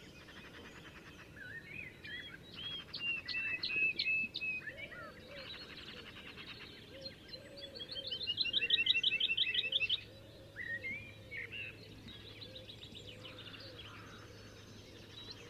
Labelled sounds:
Woodlark (Lullula arborea)
- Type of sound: song